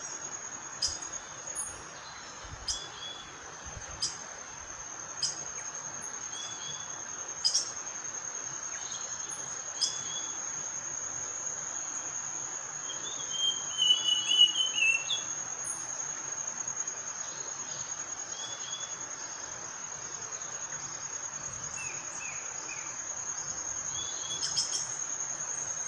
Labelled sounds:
Blue-black Grosbeak (Cyanoloxia cyanoides)